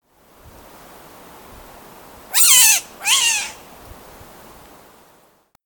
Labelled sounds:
Long-eared Owl (Asio otus)
- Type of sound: call
- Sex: female
- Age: adult
- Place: Great Britain (near Little Haywood), Staffordshire, England, United Kingdom
- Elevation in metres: 70
- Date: 2021-11-06 23:59
- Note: Unattended audiomoth recording